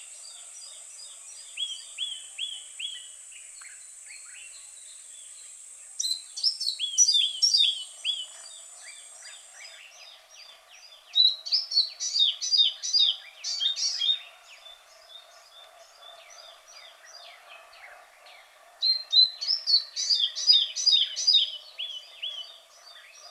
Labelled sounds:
Collared Sunbird (Hedydipna collaris)
- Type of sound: song